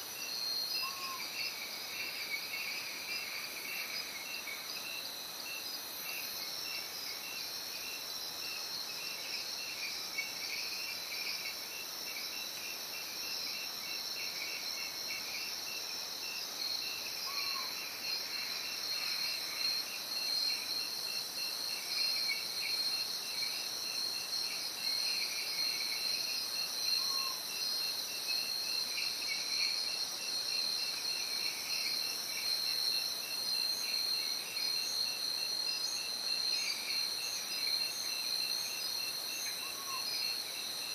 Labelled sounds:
Spectacled Owl (Pulsatrix perspicillata)
- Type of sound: call
- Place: Taquaral de Goiás, Taquaral de Goiás, Goiás, Brazil
- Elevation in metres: 750
- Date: 2023-03-09 19:18